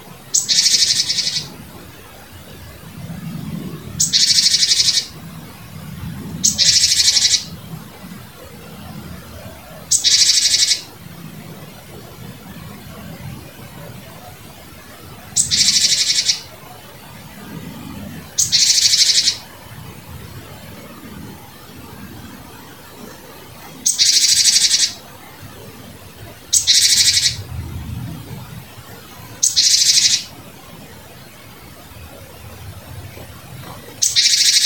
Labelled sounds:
Japanese Tit (Parus minor)
- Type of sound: call